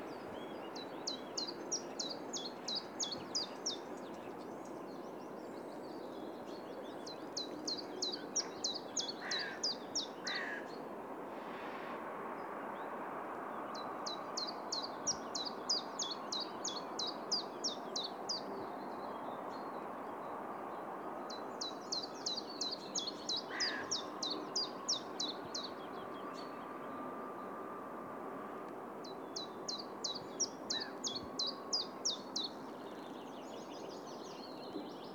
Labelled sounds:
Common Chiffchaff (Phylloscopus collybita)
- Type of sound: song